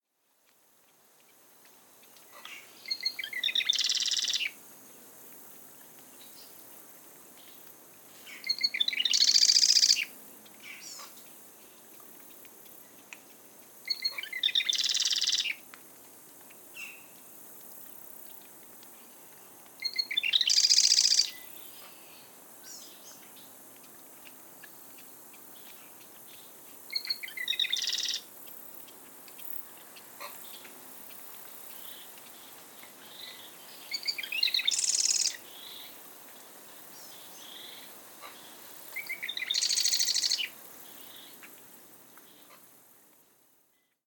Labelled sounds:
Marsh Wren (Cistothorus palustris)
- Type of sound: song
- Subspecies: griseus
- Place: Skidaway Island, Chatham County, GA USA, United States
- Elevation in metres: 0
- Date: 2020-06-25 09:30